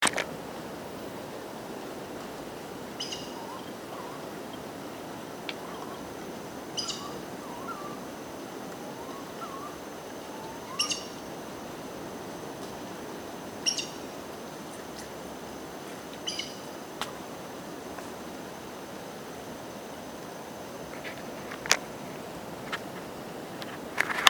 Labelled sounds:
Stripe-billed Aracari (Pteroglossus sanguineus)
- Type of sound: call, song
- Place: PNN Uramba Bahía Málaga -Buenaventura, Valle del Cauca, Colombia
- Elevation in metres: 24
- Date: 2015-07-19 09:41
- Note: Especie posada en la rama alta de un arbol. A 300 mt del mar, en un lugar de bosque humedo tropical